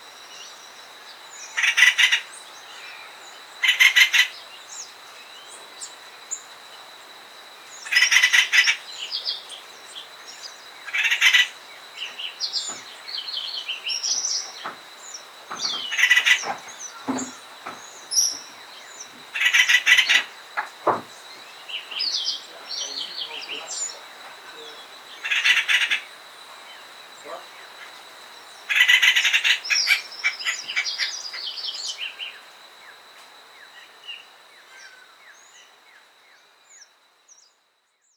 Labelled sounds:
Acorn Woodpecker (Melanerpes formicivorus)
- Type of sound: alarm call